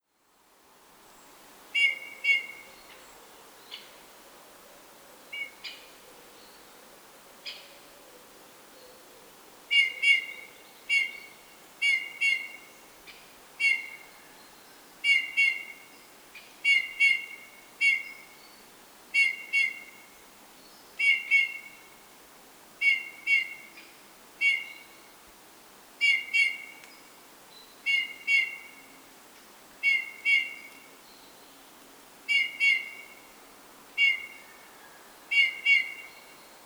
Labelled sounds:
Eurasian Bullfinch (Pyrrhula pyrrhula)
- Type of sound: call
- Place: Tuigo (near Mõra), Kastre Rural Municipality, Tartu maakond, Estonia
- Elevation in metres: 70
- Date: 2020-08-09 07:30